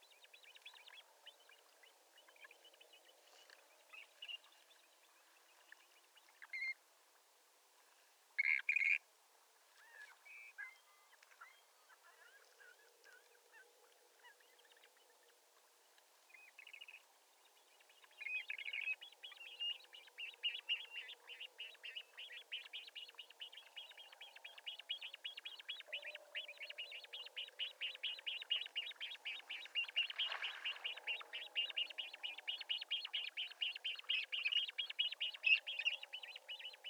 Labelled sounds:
Western Grebe (Aechmophorus occidentalis)